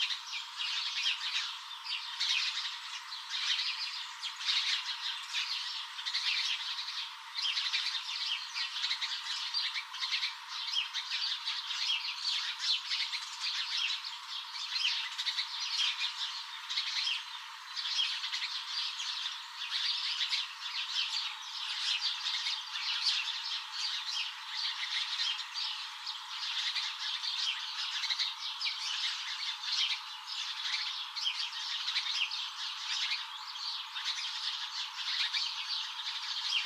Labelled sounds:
House Sparrow (Passer domesticus)
- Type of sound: call